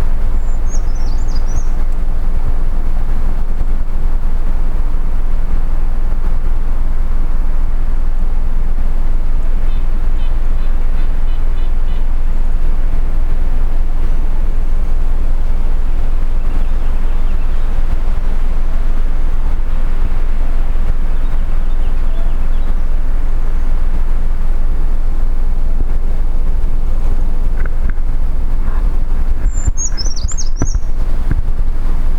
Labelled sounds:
Brown Creeper (Certhia americana)
- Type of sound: song